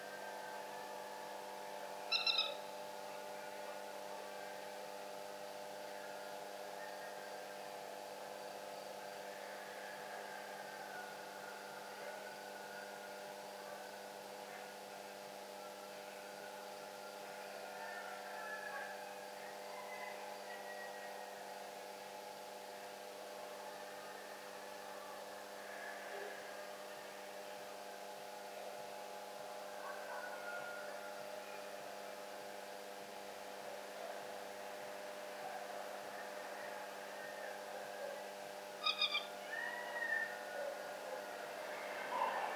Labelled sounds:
Common Moorhen (Gallinula chloropus)
- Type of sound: flight call, nocturnal flight call
- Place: Aljarafe (near Sanlúcar la Mayor), Sevilla, Andalucía, Spain
- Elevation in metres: 140
- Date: 2023-04-30 05:30